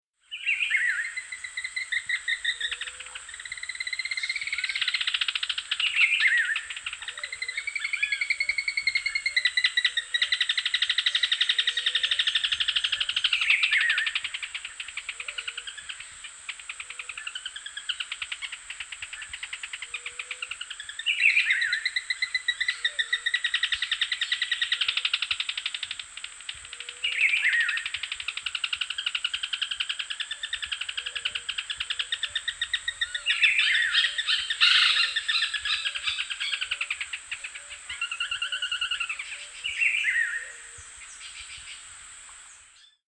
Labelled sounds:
Straight-billed Woodcreeper (Dendroplex picus)
- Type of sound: call, agitated calls
- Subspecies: dugandi
- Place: Mana Dulce, Cundinamarca, Colombia
- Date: 2010-01-04 17:00